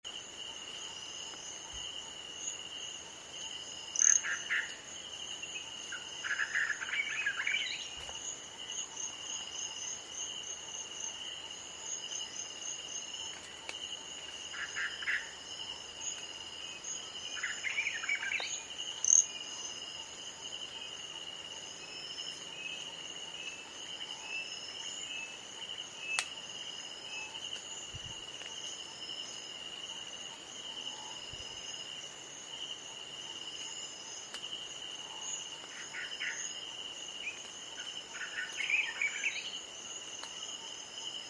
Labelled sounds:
Little Greenbul (Eurillas virens)
- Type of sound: song
- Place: Likhubula Mission area, Mulanje, Southern Region, Malawi
- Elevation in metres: 800
- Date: 2019-11-27 07:30
- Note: Habitat: mixed miombo-mango woodland with dense understory